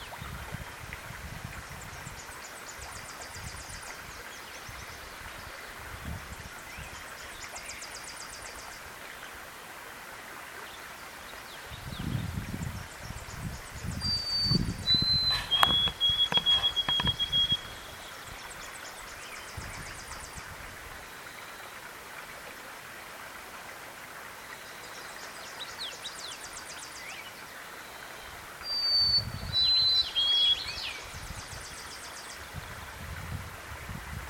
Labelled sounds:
White-throated Sparrow (Zonotrichia albicollis)
- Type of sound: song